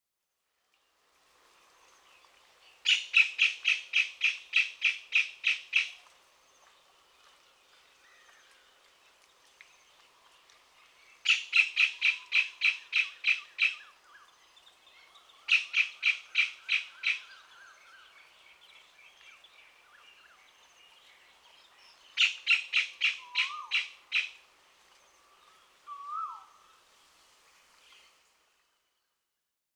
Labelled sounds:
Black-capped Kingfisher (Halcyon pileata)
- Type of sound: call
- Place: Tambon Laem Phak Bia, Amphoe Ban Laem, Chang Wat Phetchaburi, Thailand
- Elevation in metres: 0
- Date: 2016-02-13 18:30